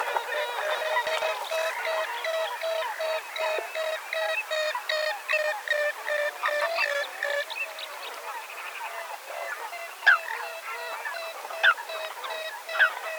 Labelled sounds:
Western Swamphen (Porphyrio porphyrio)
- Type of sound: song
- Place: Vauvert, Gard, Occitanie, France
- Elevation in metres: 0
- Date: 2017-02-24 17:00